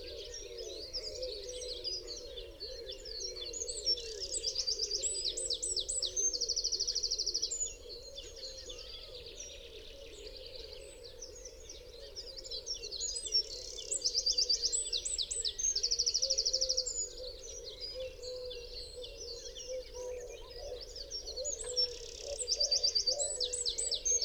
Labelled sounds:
Eurasian Wren (Troglodytes troglodytes)
- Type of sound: song